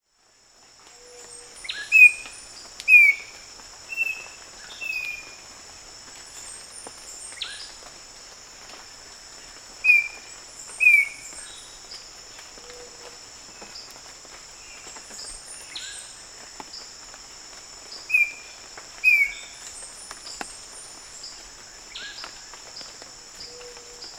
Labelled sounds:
Chestnut-backed Antbird (Poliocrania exsul)
- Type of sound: song
- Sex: female, male
- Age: adult
- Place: Esquinas Rainforest Lodge, La Gamba, Puntarenas, Costa Rica
- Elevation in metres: 90
- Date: 2023-07-03 05:47
- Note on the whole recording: Song from a pair with fledglings nearby. Male is on mic